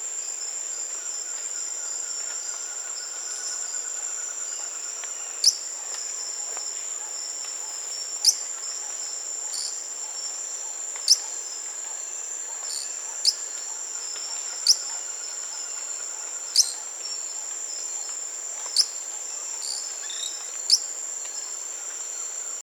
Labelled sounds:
Black-capped Pygmy Tyrant (Myiornis atricapillus)
- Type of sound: song